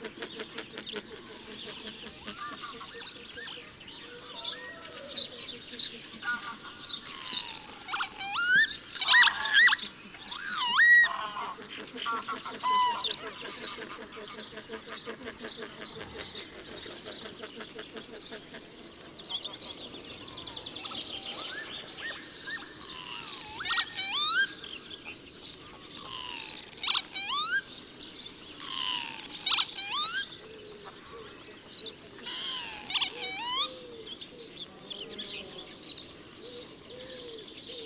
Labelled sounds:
Northern Lapwing (Vanellus vanellus)
- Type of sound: song